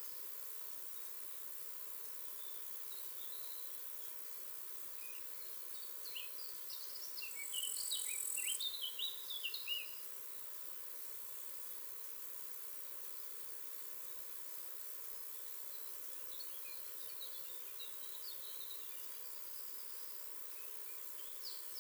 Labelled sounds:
Eurasian Blackcap (Sylvia atricapilla)
- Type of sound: song